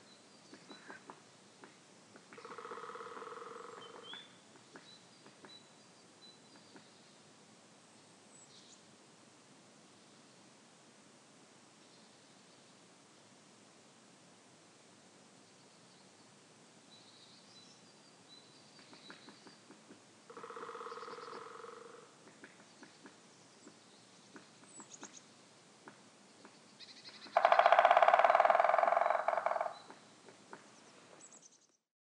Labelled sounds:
White-backed Woodpecker (Dendrocopos leucotos)
- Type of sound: drumming